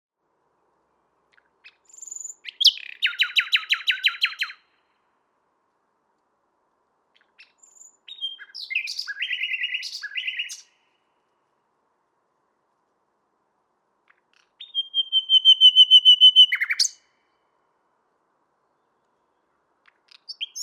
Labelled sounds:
Common Nightingale (Luscinia megarhynchos)
- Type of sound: song
- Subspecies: megarhynchos
- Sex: male
- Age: adult
- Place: Warszawa, mazowieckie, Poland
- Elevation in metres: 80
- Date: 2020-04-28 01:10
- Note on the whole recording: Background - road noise